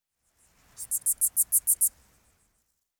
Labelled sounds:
Mieg's Saddle Bush-cricket (Neocallicrania miegii)
- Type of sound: calling song
- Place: Monton de Trigo, Segovia, Castilla y León, Spain
- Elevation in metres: 2000
- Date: 2017-07-14 18:00